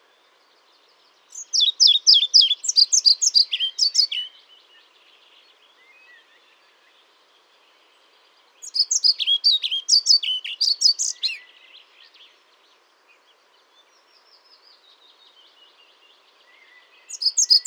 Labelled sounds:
European Pied Flycatcher (Ficedula hypoleuca)
- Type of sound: song